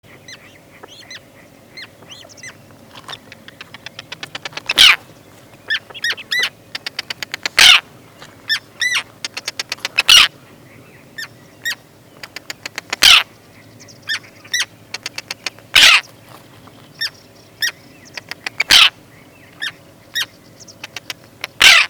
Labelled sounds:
Common Tern (Sterna hirundo)
- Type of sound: alarm call, flight call
- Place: Vorotynskiy rayon, Nizhegorodskaya oblast', Russian Federation
- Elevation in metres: 60
- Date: 2015-06-24 16:30